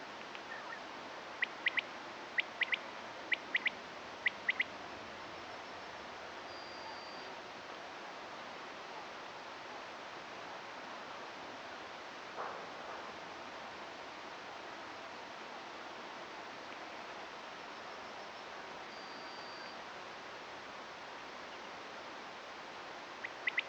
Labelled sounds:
Common Quail (Coturnix coturnix)
- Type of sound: song